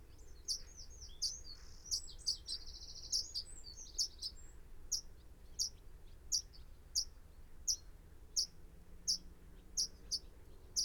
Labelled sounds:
Yellowhammer (Emberiza citrinella)
- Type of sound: call
- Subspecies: citrinella
- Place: Ryedale District, (near West Lutton), North Yorkshire, England, United Kingdom
- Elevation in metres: 90
- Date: 2019-08-05 07:43